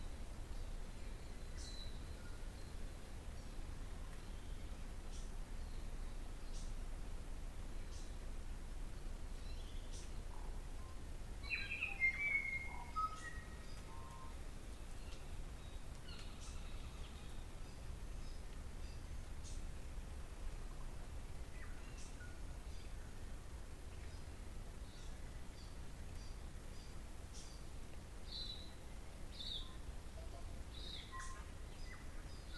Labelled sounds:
Stitchbird (Notiomystis cincta)
- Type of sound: call
- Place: Rotokare Scenic Reserve (near Rawhitiroa), South Taranaki District, Taranaki, New Zealand
- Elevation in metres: 190
- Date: 2017-05-02 16:15